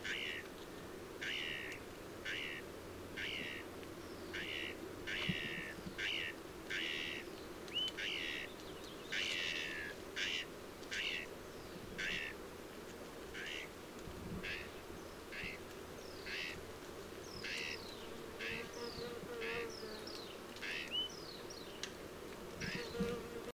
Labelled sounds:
Hooded Grosbeak (Hesperiphona abeillei)
- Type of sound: begging call